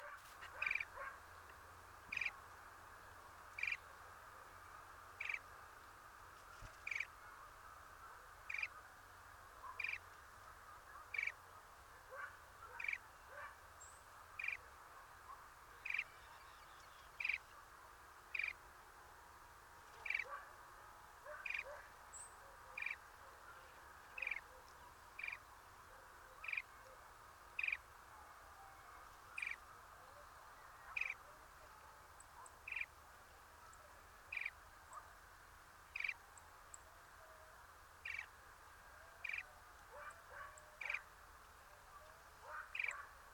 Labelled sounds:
Loggerhead Shrike (Lanius ludovicianus)
- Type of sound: song
- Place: San Pablo Etla, San Pablo Etla, Oaxaca, Mexico
- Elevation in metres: 1700
- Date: 2020-12-05 08:30